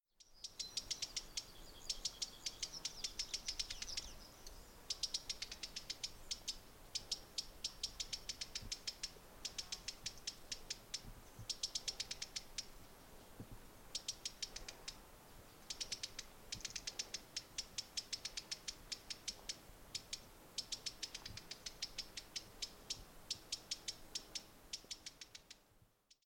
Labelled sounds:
Common Redstart (Phoenicurus phoenicurus)
- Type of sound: call
- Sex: female
- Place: Bat-Ulzii, Övörkhangai, Mongolia
- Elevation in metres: 2500
- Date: 2019-07-18 13:30
- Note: Agitation calls of female calling whilst carrying food